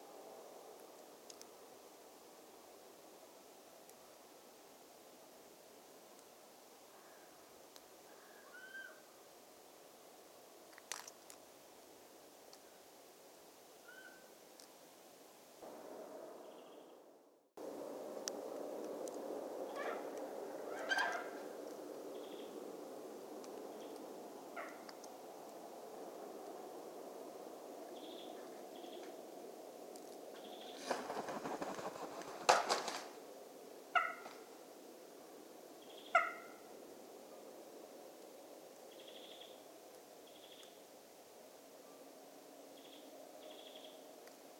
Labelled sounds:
Northern Goshawk (Accipiter gentilis)
- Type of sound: call